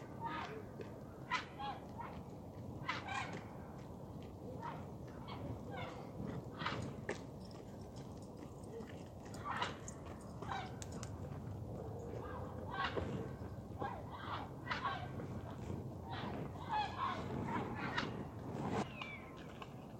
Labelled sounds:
Grey Heron (Ardea cinerea)